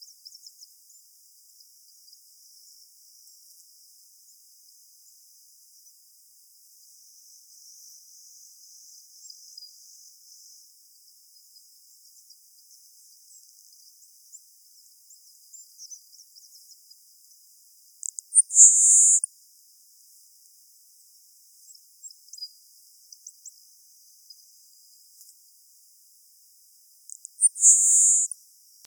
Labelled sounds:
LeConte's Sparrow (Ammospiza leconteii)
- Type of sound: song